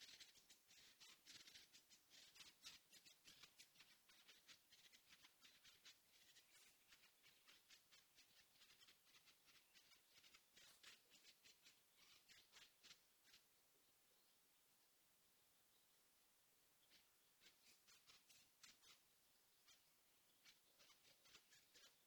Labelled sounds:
Eurasian Reed Warbler (Acrocephalus scirpaceus)
- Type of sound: song